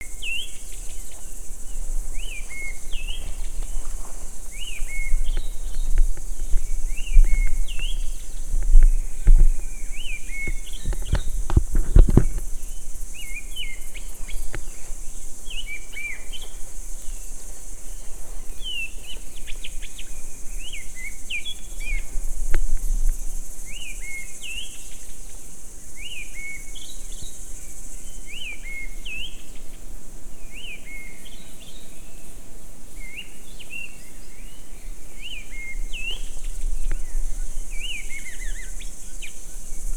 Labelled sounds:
Great Thrush (Turdus fuscater)
- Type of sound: song
- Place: Finca La Labrandera, Soatá, Boyacá, Colombia
- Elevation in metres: 3000
- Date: 2019-05-04 5:16